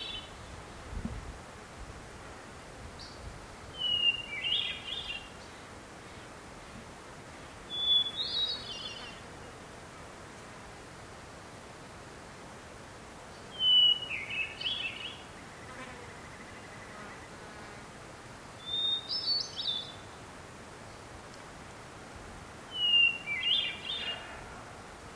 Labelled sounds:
Hermit Thrush (Catharus guttatus)
- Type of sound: song